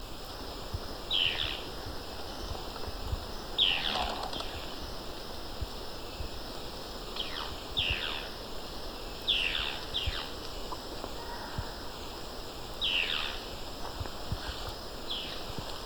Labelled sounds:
Reddish-winged Bare-eye (Phlegopsis erythroptera)
- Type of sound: call
- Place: Moises trail, Sao Gabriel da Cachoeira, Amazonas, Brazil
- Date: 2006-07-21 08:00
- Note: ID certainty 100%. (Archiv. tape 393 side A track 2 seq. A)